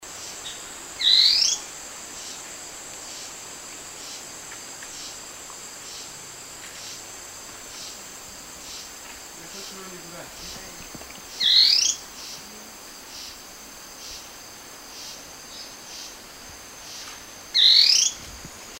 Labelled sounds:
Rufous-breasted Wren (Pheugopedius rutilus)
- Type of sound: call
- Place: Estación Biológica Las Cruces, San Vito de Coto Brus, Puntarenas, Costa Rica
- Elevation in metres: 1100
- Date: 2014-01-23 16:30